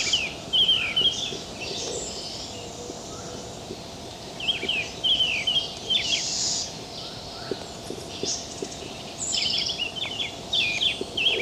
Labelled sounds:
Plumbeous-backed Thrush (Turdus reevei)
- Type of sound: song